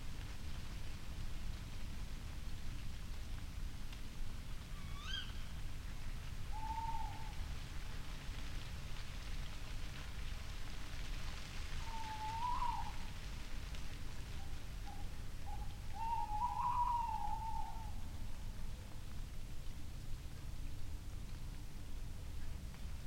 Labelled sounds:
Tawny Owl (Strix aluco)
- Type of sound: call